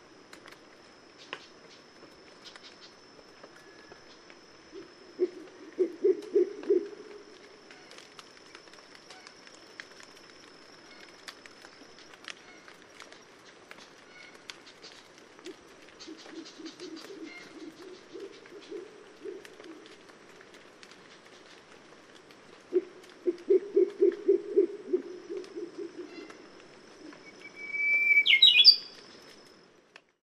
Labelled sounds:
Fiji Bush Warbler (Horornis ruficapilla)
- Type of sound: song